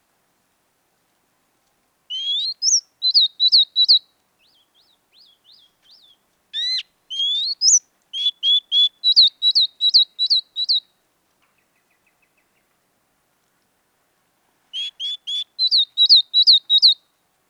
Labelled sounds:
Masked Gnatcatcher (Polioptila dumicola)
- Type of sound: song